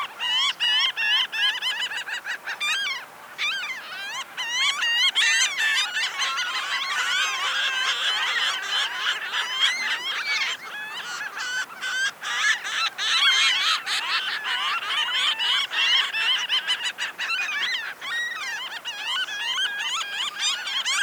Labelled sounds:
Franklin's Gull (Leucophaeus pipixcan)
- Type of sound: call